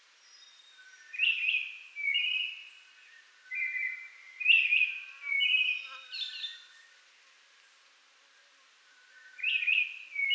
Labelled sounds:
White-throated Thrush (Turdus assimilis)
- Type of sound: song